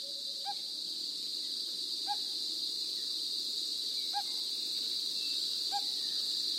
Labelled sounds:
Coppersmith Barbet (Psilopogon haemacephalus)
- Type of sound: call
- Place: Morong (near Subic Bay Freeport Zone), Bataan, Central Luzon, Philippines
- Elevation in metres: 120
- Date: 2017-06-07 07:00